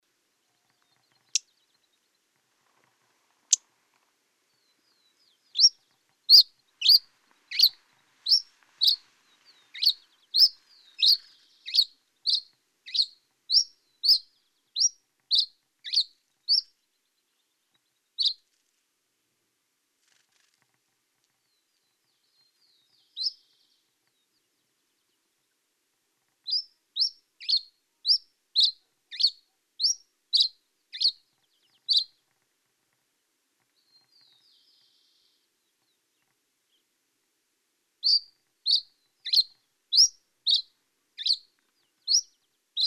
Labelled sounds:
Patagonian Sierra Finch (Phrygilus patagonicus)
- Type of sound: call and song